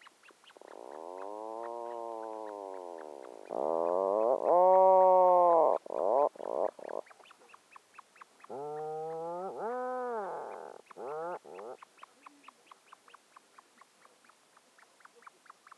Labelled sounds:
Atlantic Puffin (Fratercula arctica)